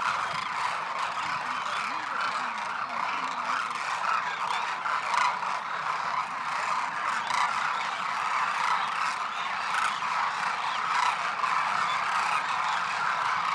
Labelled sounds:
Demoiselle Crane (Grus virgo)
- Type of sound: call